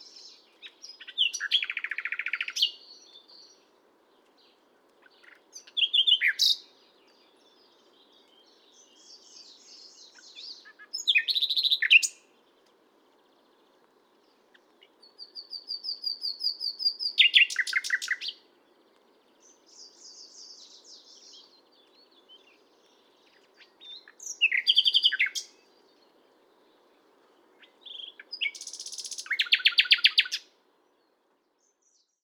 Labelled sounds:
Common Nightingale (Luscinia megarhynchos)
- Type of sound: song